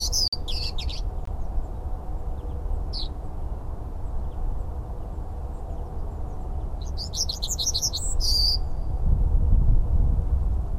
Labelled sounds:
Yellowhammer (Emberiza citrinella)
- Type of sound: call, song
- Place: Dahme-Spreewald (near Heidesee), Brandenburg, Germany
- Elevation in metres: 40
- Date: 2014-02-12 08:15